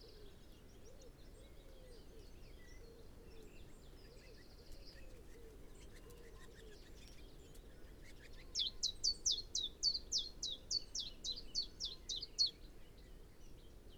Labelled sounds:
Common Chiffchaff (Phylloscopus collybita)
- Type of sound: song